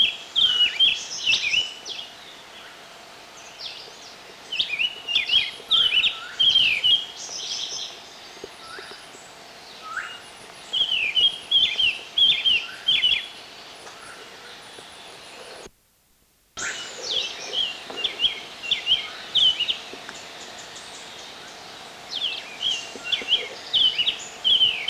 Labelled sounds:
Plumbeous-backed Thrush (Turdus reevei)
- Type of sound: song